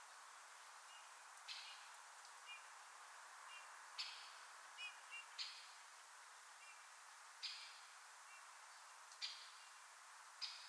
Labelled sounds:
Eurasian Bullfinch (Pyrrhula pyrrhula)
- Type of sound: call, flight call
- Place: Hov, Uppsala, Uppsala län, Sweden
- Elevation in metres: 30
- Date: 2023-10-31 08:23